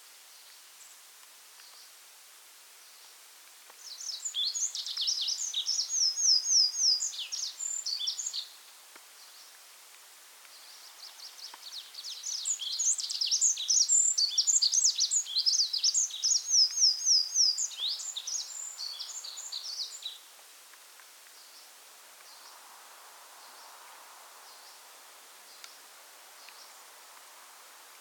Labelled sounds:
Olive-backed Pipit (Anthus hodgsoni)
- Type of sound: song